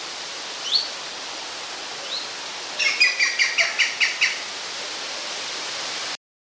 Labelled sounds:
European Green Woodpecker (Picus viridis)
- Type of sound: alarm call, call
- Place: Pléhédel, Côtes-d'Armor, Bretagne, France
- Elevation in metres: 90
- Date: 2020-08-28 09:00